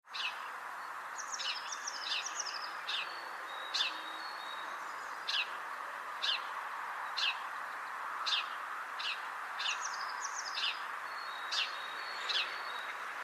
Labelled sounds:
Eurasian Tree Sparrow (Passer montanus)
- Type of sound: call
- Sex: male
- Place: Genneper Parken, Eindhoven, Noord-Brabant, Netherlands
- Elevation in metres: 20
- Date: 2019-04-19 15:34